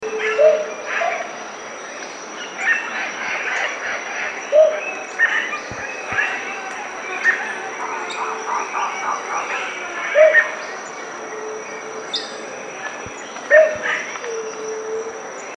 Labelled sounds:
Russet-crowned Motmot (Momotus mexicanus)
- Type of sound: song
- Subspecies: mexicanus
- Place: Tecuitata (pueblo), San Blas, Nayarit, Mexico
- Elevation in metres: 240
- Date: 2015-04-09 08:25